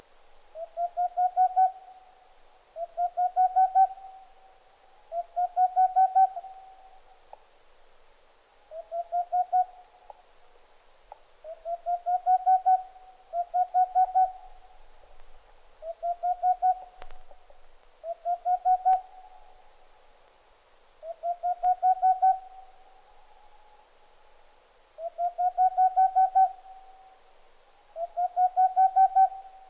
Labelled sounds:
Boreal Owl (Aegolius funereus)
- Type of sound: song
- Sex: male
- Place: Stolowe Mts. NP, kłodzki, Województwo dolnośląskie, Poland
- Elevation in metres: 750
- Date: 2019-05-10 22:40
- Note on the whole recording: spruce forest, second bird hooting in neighbourhood